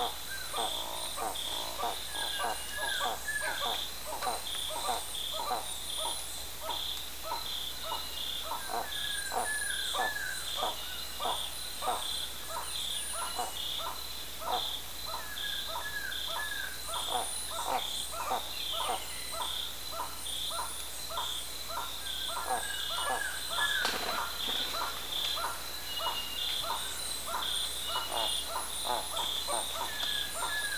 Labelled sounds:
Collared Trogon (Trogon collaris)
- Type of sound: song